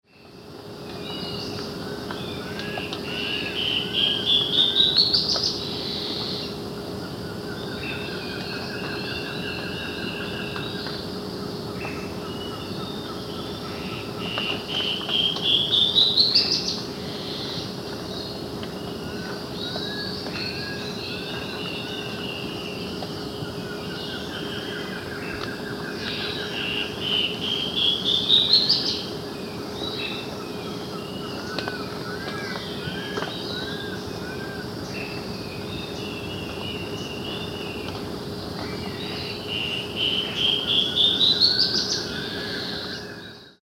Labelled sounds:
Dusky-throated Antshrike (Thamnomanes ardesiacus)
- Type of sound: song
- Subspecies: ardesiacus
- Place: Morona-Santiago: e-slope Cord. de Cutucú: Uuntsuants, Ecuador
- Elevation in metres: 650
- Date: 2002-01-22 06:25